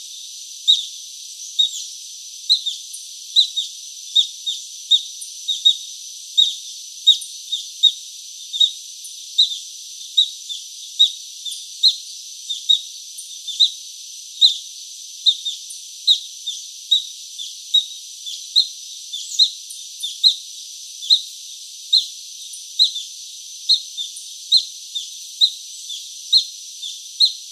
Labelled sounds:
Violet-fronted Brilliant (Heliodoxa leadbeateri)
- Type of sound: song